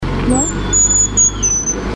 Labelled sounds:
Small Niltava (Niltava macgrigoriae)
- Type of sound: song
- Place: jim corbett national park, India
- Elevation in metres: 600
- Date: 2012-05-23